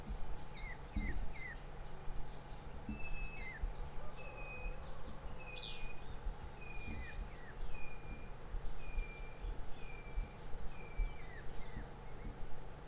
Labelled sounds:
Muisca Antpitta (Grallaria rufula)
- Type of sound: call, song
- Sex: male
- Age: adult
- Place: Reserva Guaquira, Vereda Pueblo Nuevo, Ubaque, Cundinamarca, Colombia
- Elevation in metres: 2800
- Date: 2020-01-06 07:30
- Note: Male heard on forest interior of high andean forest, I assume from the ground